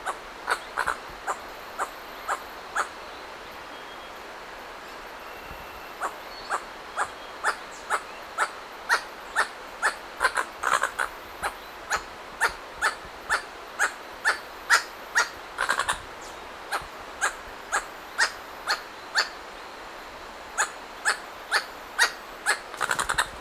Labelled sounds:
Black-throated Toucanet (Aulacorhynchus atrogularis)
- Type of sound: call